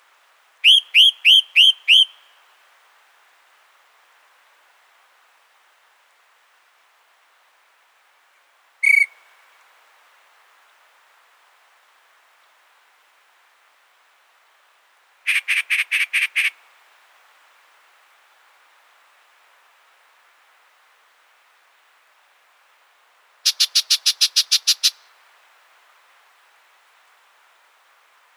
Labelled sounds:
Yellow-breasted Chat (Icteria virens)
- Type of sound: song
- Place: Boulder, Boulder County, Colorado, United States
- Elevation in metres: 1600
- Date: 2015-05-24 00:18
- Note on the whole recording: A night-singing chat. This is almost undoubtedly the same individual as in XC245877